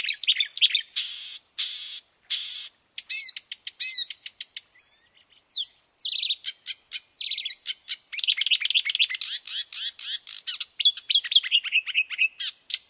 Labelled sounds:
Marsh Warbler (Acrocephalus palustris)